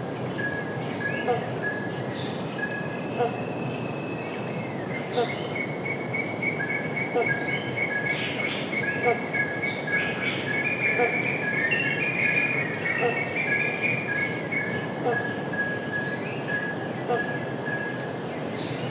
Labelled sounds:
Great Hornbill (Buceros bicornis)
- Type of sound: call